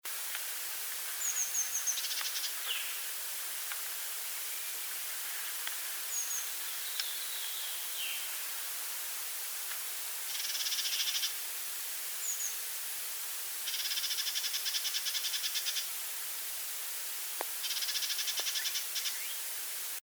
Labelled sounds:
Bridled Titmouse (Baeolophus wollweberi)
- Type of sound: call
- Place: South Fork Cave Creek Canyon, Chiricahua Mountains, Cochise County, Arizona, United States
- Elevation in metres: 1700
- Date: 1990-07-03
- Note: Natural call from an individual in semi-humid sycamore-oak-juniper-pine vegetation near creek